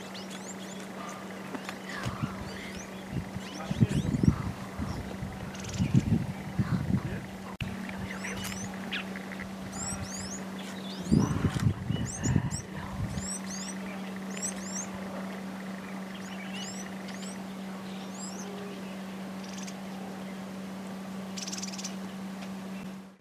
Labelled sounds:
Blue Waxbill (Uraeginthus angolensis)
- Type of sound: call, song
- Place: Mushara Bush Camp, Namibia
- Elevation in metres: 1100
- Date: 2016-06-21 09:00